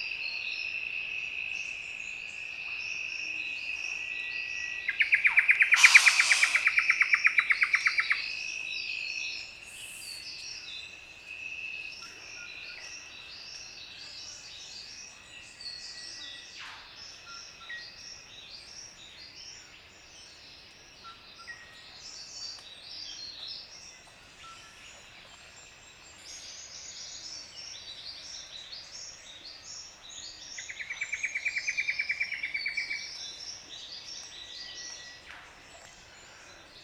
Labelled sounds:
Lewin's Honeyeater (Meliphaga lewinii)
- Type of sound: song